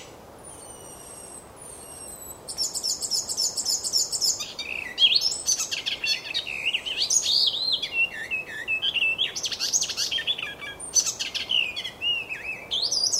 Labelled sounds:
Icterine Warbler (Hippolais icterina)
- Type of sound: song